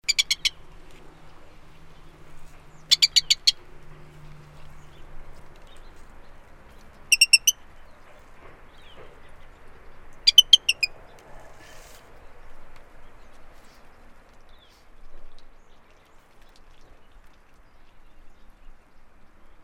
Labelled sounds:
Virginia Rail (Rallus limicola)
- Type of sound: call
- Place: Swan Lake, Victoria, Vancouver Island, BC, Canada
- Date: 2012-10-02 10:01